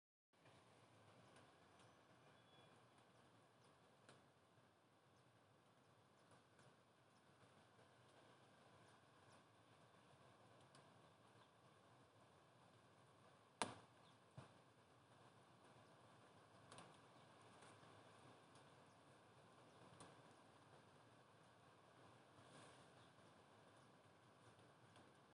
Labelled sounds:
Scintillant Hummingbird (Selasphorus scintilla)
- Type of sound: call
- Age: adult
- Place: Cerro Santiago, Comarca Ngäbe-Buglé, Panama
- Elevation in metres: 1600
- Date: 2020-03-07 11:00